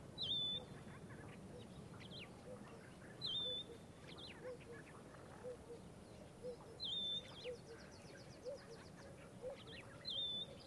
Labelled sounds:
Yellow-throated Longclaw (Macronyx croceus)
- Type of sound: song
- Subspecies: croceus
- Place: Grand-Bassam, Sud-Comoé, Ivory Coast
- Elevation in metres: 0
- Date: 2017-01-11 08:45
- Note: Song given during courtship flight (both sexes flying parallel to each other)